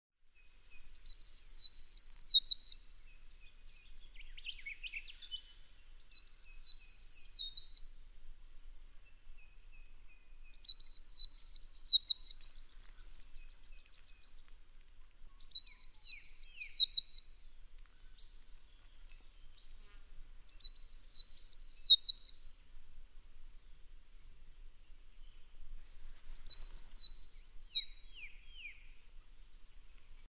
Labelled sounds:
Scarlet Robin (Petroica boodang)
- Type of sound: song
- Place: Dunach Nature Conservation Reserve, Victoria, Australia
- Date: 2023-10-14 09:00